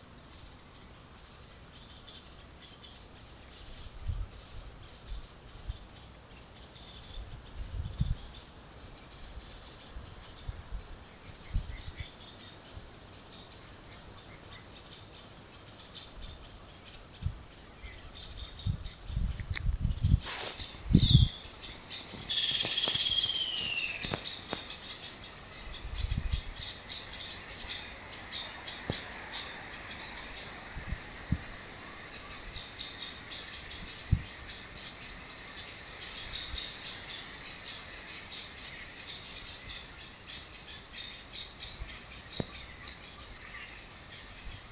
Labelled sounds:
African Pygmy Kingfisher (Ispidina picta)
- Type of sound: call